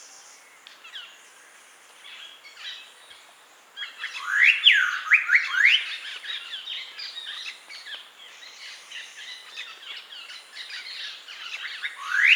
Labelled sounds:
Striated Laughingthrush (Grammatoptila striata)
- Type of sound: song